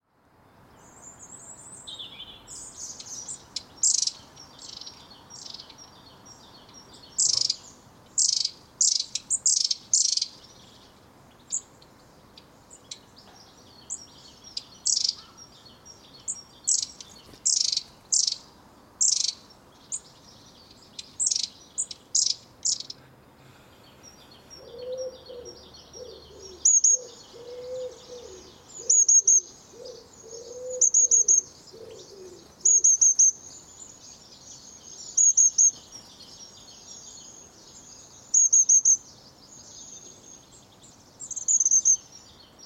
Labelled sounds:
Long-tailed Tit (Aegithalos caudatus)
- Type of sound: call
- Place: Belfast, Belfast, Northern Ireland, United Kingdom
- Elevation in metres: 10
- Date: 2018-04-08 08:00